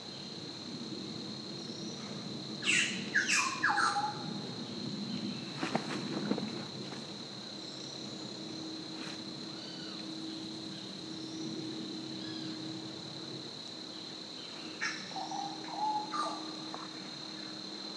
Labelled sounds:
Yellow-rumped Cacique (Cacicus cela)
- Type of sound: song
- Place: Hacienda El Ceibal, Colombia
- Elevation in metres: 30
- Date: 2018-05-05 08:00